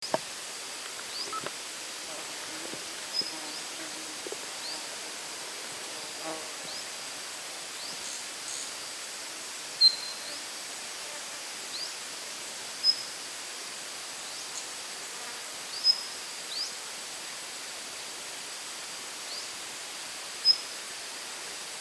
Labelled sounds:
Golden-crested Myna (Ampeliceps coronatus)
- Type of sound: call
- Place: Dawei (near Banchaung), Dawei, Tanintharyi Region, Myanmar
- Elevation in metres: 550
- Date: 2019-02-28 11:30